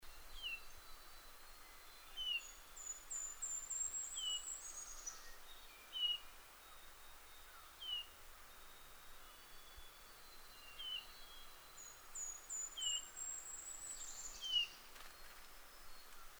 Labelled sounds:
Hermit Thrush (Catharus guttatus)
- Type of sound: flight call
- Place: Seawall, ME, United States
- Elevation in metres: 0
- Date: 2014-07-13 06:00